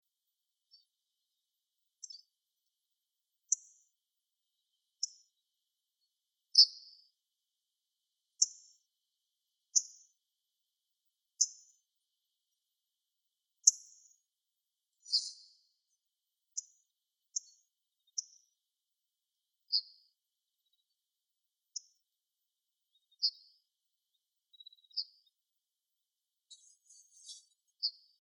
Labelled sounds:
Yellowhammer (Emberiza citrinella)
- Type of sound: flight call
- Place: Subbe Fyr, Sweden
- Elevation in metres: 10
- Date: 2022-04-02 07:02